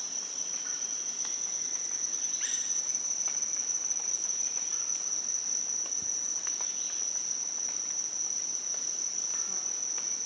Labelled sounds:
Guianan Red Cotinga (Phoenicircus carnifex)